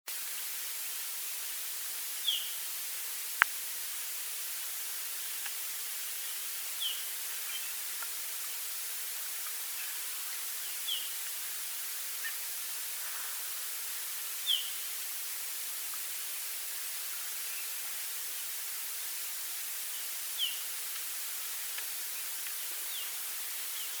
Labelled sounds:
Olive Warbler (Peucedramus taeniatus)
- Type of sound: call, song
- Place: Rustler Park, Chiricahua Mountains, Cochise County, Arizona, United States
- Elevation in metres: 2600
- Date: 1990-07-09
- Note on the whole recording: Natural calls and song from multiple birds in ponderosa pine-fir forest